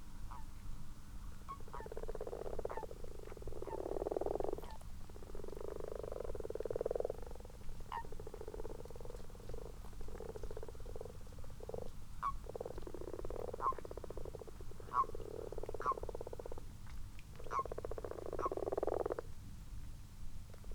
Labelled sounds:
Common Frog (Rana temporaria)
- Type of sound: advertisement call